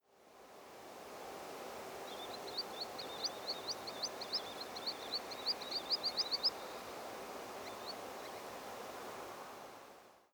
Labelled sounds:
Green Sandpiper (Tringa ochropus)
- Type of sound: nocturnal flight call
- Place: Tarnos, Landes, Nouvelle-Aquitaine, France
- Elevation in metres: 40
- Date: 2021-08-17 05:14